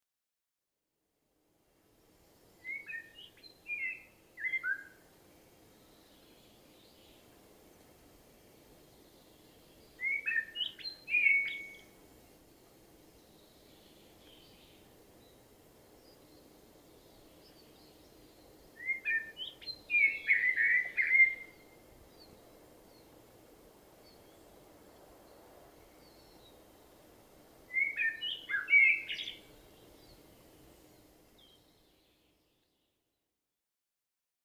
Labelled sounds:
Common Blackbird (Turdus merula)
- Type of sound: song
- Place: Rotlia Stange, County of Hedmark, Norway
- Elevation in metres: 150
- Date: 2013-05-17 18:00